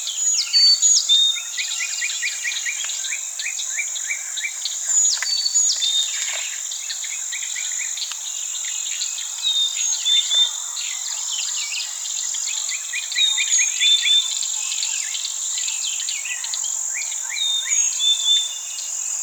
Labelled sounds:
Carolina Chickadee (Poecile carolinensis)
- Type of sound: song